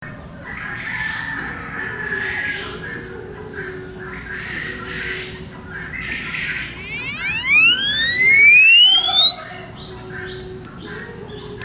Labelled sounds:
Highland Guan (Penelopina nigra)
- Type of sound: call
- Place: Departamento de El Paraíso, Honduras
- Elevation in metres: 800
- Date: 2017-02-05 15:00